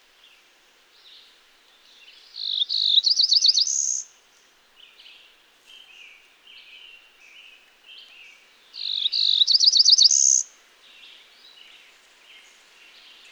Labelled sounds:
Cerulean Warbler (Setophaga cerulea)
- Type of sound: song